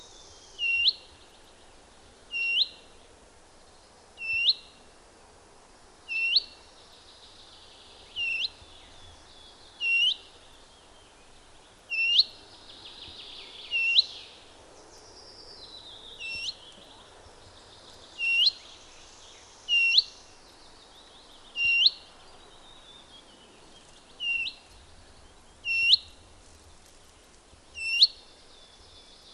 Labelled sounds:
Willow Warbler (Phylloscopus trochilus)
- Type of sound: call
- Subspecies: acredula
- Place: Punkaharju, Savonlinna, Southern Savonia, Finland
- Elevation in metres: 90
- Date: 2014-06-29 09:00